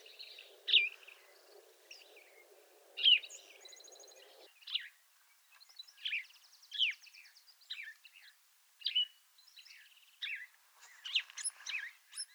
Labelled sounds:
Grey Vireo (Vireo vicinior)
- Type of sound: song